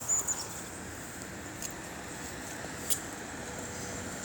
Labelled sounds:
European Crested Tit (Lophophanes cristatus)
- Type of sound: call
- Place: Katowice Voivodeship (near Katowice), Katowice, Województwo Śląskie, Poland
- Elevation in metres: 260
- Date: 2023-11-16 7:46
- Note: Habitat: urban garden. Bird calling from Picea abies